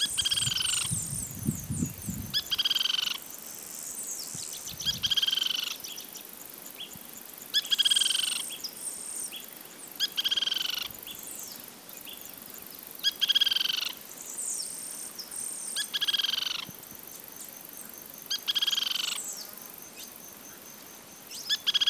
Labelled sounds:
Dark-breasted Spinetail (Synallaxis albigularis)
- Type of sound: song